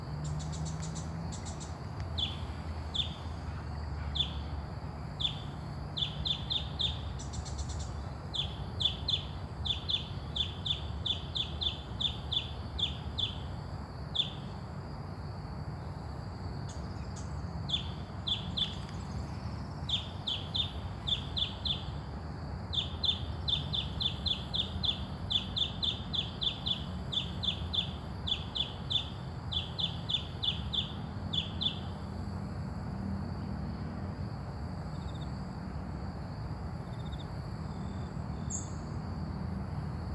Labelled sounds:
New Holland Honeyeater (Phylidonyris novaehollandiae)
- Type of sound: call, song
- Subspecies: novaehollandiae
- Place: Bicentennial Park, Australia Ave (near Sydney Olympic Park), City of Parramatta Council, New South Wales, Australia
- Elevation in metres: 10
- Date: 2022-03-21 09:05